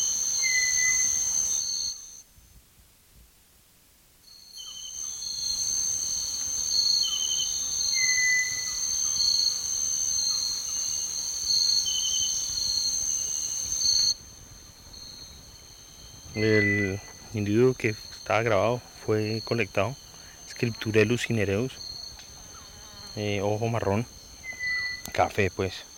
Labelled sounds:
Cinereous Tinamou (Crypturellus cinereus)
- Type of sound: song